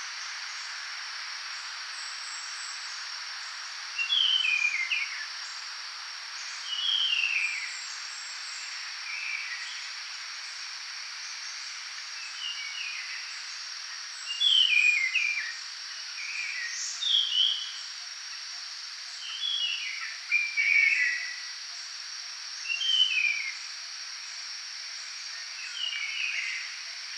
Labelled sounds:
Mangrove Blue Flycatcher (Cyornis rufigastra)